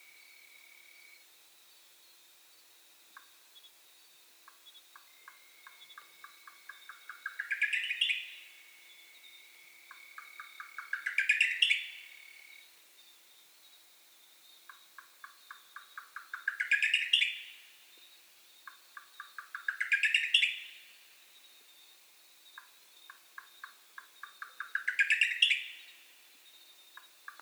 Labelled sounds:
Buff-collared Nightjar (Antrostomus ridgwayi)
- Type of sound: song